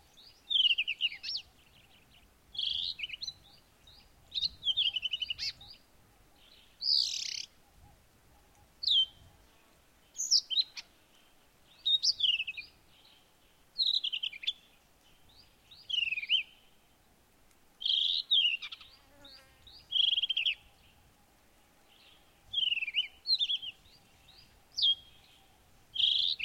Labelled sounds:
Rufous-tailed Scrub Robin (Cercotrichas galactotes)
- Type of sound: song